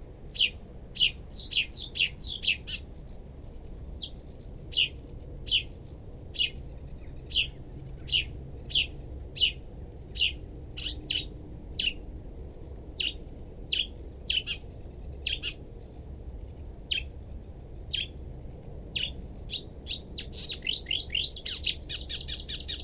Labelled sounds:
Marsh Warbler (Acrocephalus palustris)
- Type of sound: song